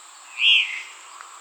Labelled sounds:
Cassin's Kingbird (Tyrannus vociferans)
- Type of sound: call
- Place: Patagonia, Santa Cruz County, Arizona, United States
- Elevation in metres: 1200
- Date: 2018-08-12 08:59
- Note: Kingbird?